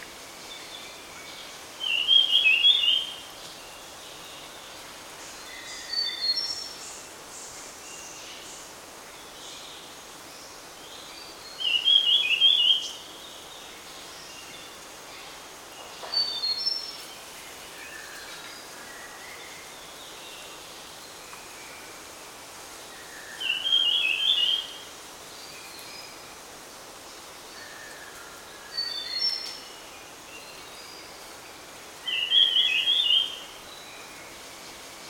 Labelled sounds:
Rufous-throated Fulvetta (Schoeniparus rufogularis)
- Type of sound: song
- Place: Namdapha National Park, India
- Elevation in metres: 550
- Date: 2017-03-26 10:00